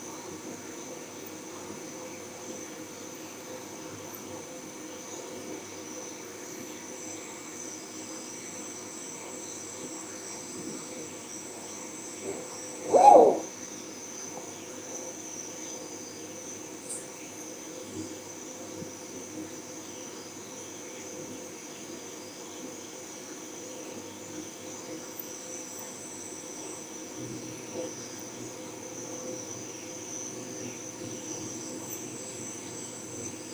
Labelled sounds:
Black-banded Owl (Strix huhula)
- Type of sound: song